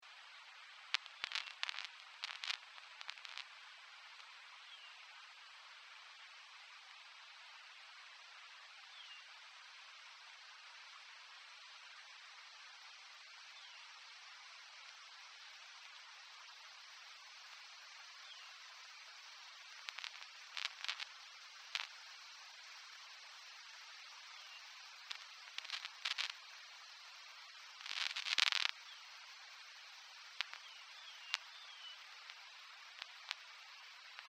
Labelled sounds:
Drab Whistler (Pachycephala griseonota)
- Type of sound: call
- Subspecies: cinerascens
- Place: Bacan, northern lowlands northeast of Mt Sibela, North Maluku, Indonesia
- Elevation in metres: 240
- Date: 2014-09-15 16:38
- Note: Same bird as XC202385